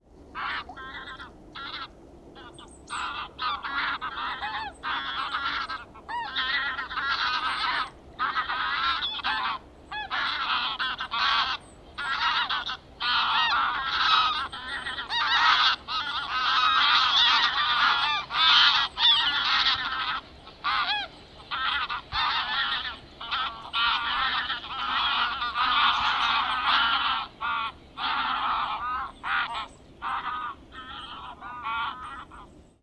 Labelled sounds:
Greylag Goose (Anser anser)
- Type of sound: flight call
- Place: Ultervik, Umeå Municipality, Västerbottens län, Sweden
- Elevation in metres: 0
- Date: 2019-10-28 09:00